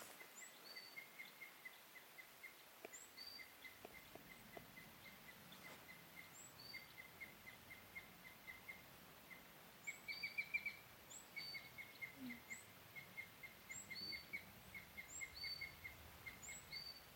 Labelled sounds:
Red Crossbill (Loxia curvirostra)
- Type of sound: call
- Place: Bellefontaine, Jura, Bourgogne-Franche-Comté, France
- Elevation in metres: 1200
- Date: 2019-03-30 15:00